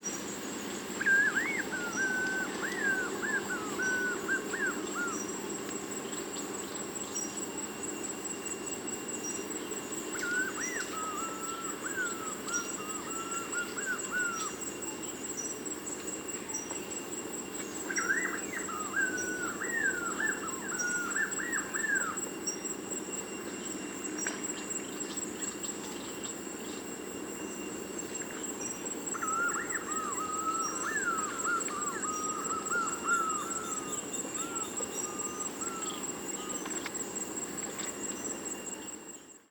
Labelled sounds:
Ashy-headed Green Pigeon (Treron phayrei)
- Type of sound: song
- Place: Cat Tien National Park, Cochinchina, Vietnam
- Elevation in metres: 70
- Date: 2012-12-31 16:30